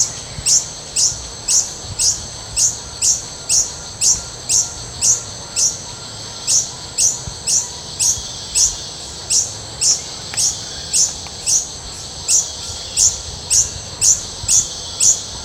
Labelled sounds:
Long-billed Hermit (Phaethornis longirostris)
- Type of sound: song